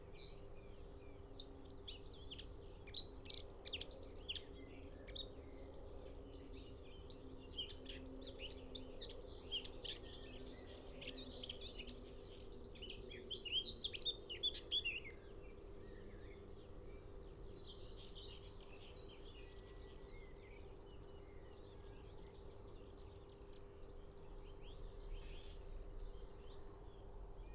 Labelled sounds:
Eurasian Blackcap (Sylvia atricapilla)
- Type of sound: song